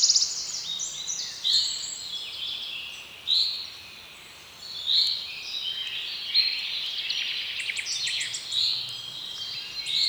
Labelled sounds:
Wood Warbler (Phylloscopus sibilatrix)
- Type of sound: song